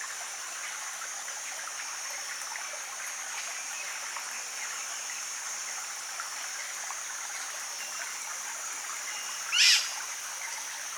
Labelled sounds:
Philippine Bulbul (Hypsipetes philippinus)
- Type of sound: call